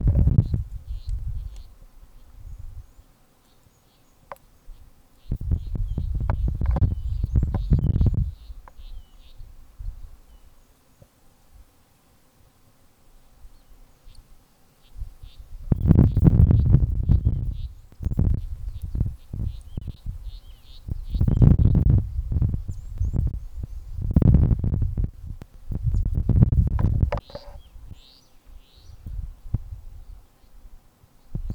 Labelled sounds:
Pale Batis (Batis soror)
- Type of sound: call
- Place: Kingolwira, Morogoro, Tanzania
- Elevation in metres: 500
- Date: 2012-07-13 15:40